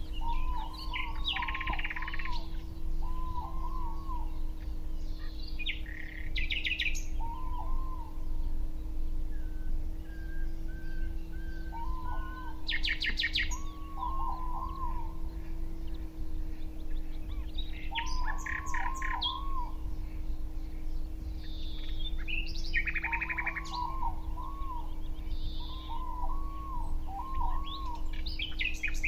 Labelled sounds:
Common Nightingale (Luscinia megarhynchos)
- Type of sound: song